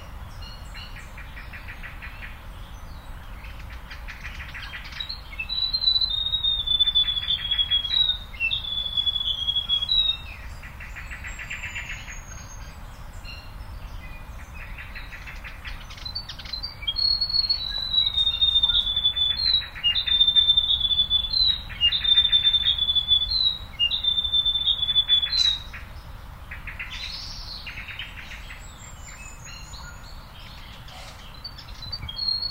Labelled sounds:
Grey Gerygone (Gerygone igata)